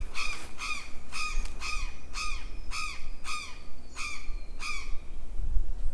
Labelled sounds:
Azure Jay (Cyanocorax caeruleus)
- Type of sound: alarm call
- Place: Sao Francisco de Paula National Forest, Brazil
- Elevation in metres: 900
- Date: 2015-05-26 07:00